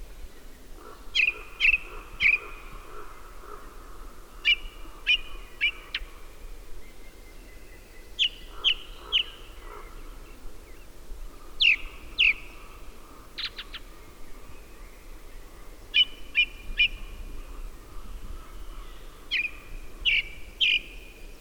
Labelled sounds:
Ring Ouzel (Turdus torquatus)
- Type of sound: song